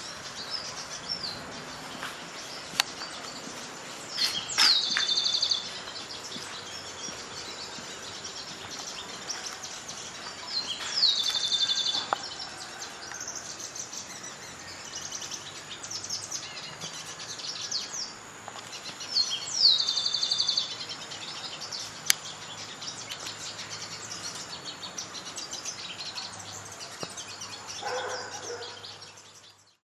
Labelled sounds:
Olivaceous Siskin (Spinus olivaceus)
- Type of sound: call